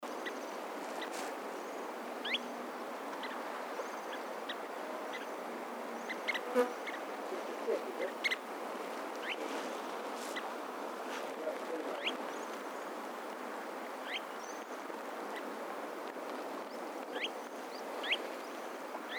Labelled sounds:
Kentish Plover (Charadrius alexandrinus)
- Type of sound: call
- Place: Jin Tang Lake, Xiangshan District, Hsinchu City, Taiwan
- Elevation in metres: 0
- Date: 2014-05-08 19:24
- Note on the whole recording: This species was breeding here, with several pairs seen with recently-fledged young. Different bird to XC187443